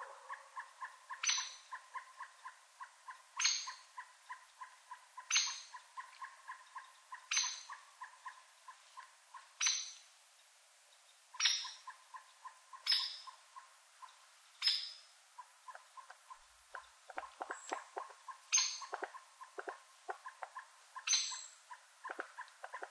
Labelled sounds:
Pileated Woodpecker (Dryocopus pileatus)